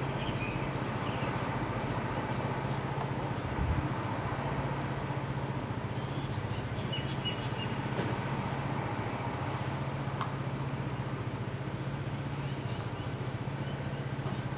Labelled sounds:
Common Myna (Acridotheres tristis)